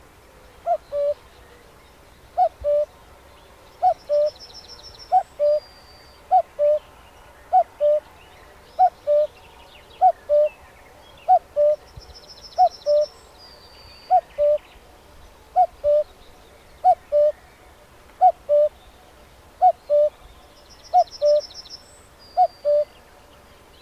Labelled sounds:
Common Cuckoo (Cuculus canorus)
- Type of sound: song
- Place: Gedser, Kroghage, Denmark
- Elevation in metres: 4
- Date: 2010-06-06 08:41